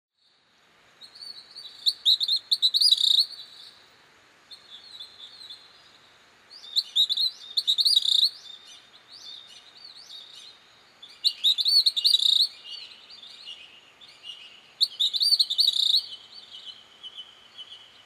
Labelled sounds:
Grey Kingbird (Tyrannus dominicensis)
- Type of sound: dawn song
- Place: Tavernier Towne II Shopping Center, Monroe County, Florida, United States
- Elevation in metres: 0
- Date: 2014-05-25 05:37